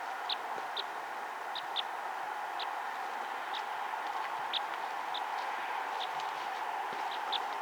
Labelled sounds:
Red Crossbill (Loxia curvirostra)
- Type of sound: flight call
- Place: Hameln-Pyrmont (near Salzhemmendorf), Niedersachsen, Germany
- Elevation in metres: 220
- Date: 2020-11-28 11:19